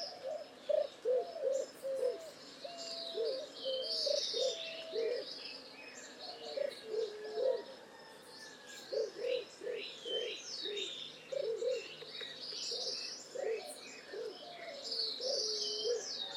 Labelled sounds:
Russet-crowned Motmot (Momotus mexicanus)